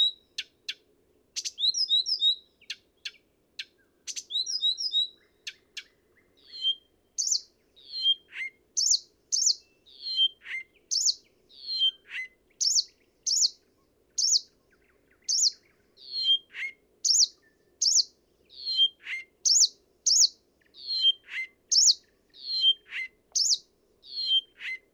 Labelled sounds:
Blyth's Reed Warbler (Acrocephalus dumetorum)
- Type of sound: song